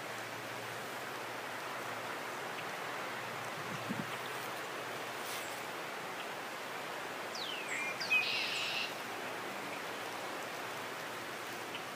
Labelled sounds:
Red-winged Blackbird (Agelaius phoeniceus)